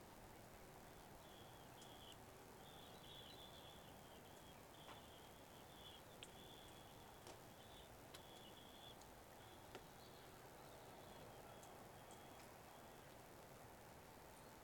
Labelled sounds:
Dunlin (Calidris alpina)
- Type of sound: aberrant
- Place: Great Britain (near Highbridge), Somerset, England, United Kingdom
- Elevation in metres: 10
- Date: 2021-05-09 04:00